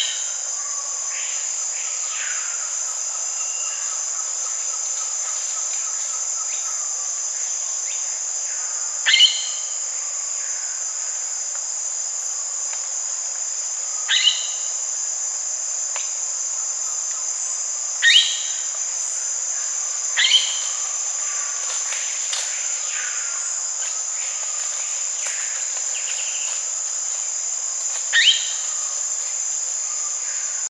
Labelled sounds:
Orange-cheeked Parrot (Pyrilia barrabandi)
- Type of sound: call